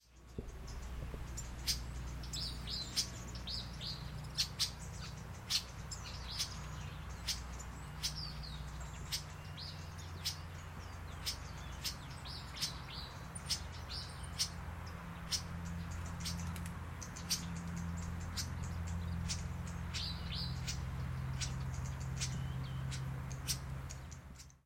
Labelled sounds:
Holub's Golden Weaver (Ploceus xanthops)
- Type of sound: call
- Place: Mbombela (near White River), Ehlanzeni, Mpumalanga, South Africa
- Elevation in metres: 900
- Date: 2017-03-27 07:00
- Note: Adult and juvenile in rank scrub on edge of hotel garden. Not certain which bird was calling; hard to see despite being low down